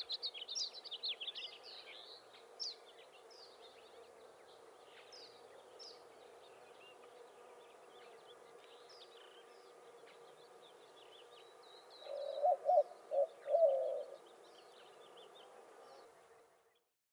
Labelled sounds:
White-winged Dove (Zenaida asiatica)
- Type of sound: song